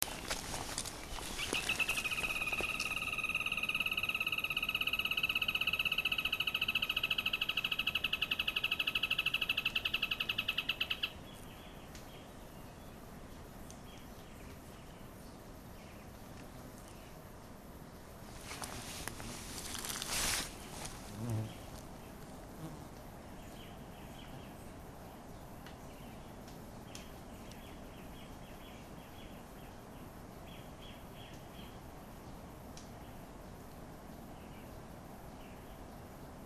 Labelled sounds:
Bolivian Tapaculo (Scytalopus bolivianus)
- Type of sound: Song
- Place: Urpuma, Sandillani, PNN Cotapata, La Paz, Bolivia
- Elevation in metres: 1950
- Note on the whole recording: Continuation of previous recording